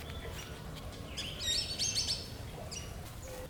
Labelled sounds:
Black-bellied Whistling Duck (Dendrocygna autumnalis)
- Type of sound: flight call, song
- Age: adult
- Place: Reserva do Setor Sítio de Recreio Caraíbas-Goiânia, Goiás, Brazil
- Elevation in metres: 750
- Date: 2022-11-16 5:21
- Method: in the hand